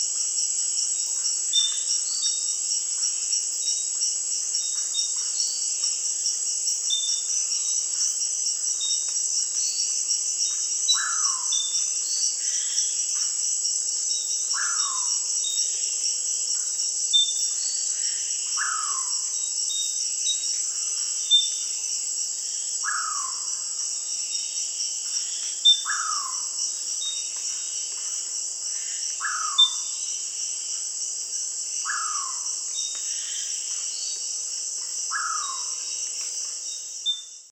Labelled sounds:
Ocellated Poorwill (Nyctiphrynus ocellatus)
- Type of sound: song